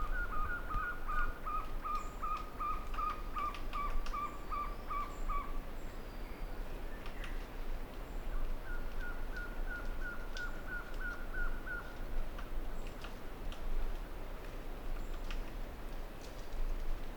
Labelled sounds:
Gartered Trogon (Trogon caligatus)
- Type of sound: call
- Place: Cayo; Moonracer Farm, Belize
- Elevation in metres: 285
- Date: 2016-05-10 16:00
- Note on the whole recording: Multiple (2-3) individuals responding to Glaucidium griseiceps playback. Field Number: BZ2016 JRS 022